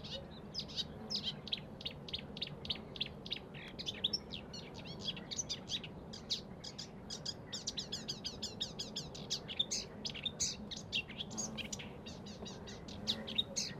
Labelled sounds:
Marsh Warbler (Acrocephalus palustris)
- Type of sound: song
- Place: Rozvadiv, Mykolaivs'kyi district, L'vivs'ka oblast, Ukraine
- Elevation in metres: 240
- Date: 2021-06-06 15:00